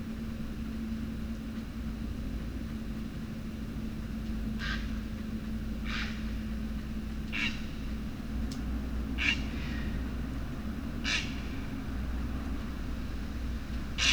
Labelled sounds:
Purple Heron (Ardea purpurea)
- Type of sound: nocturnal flight call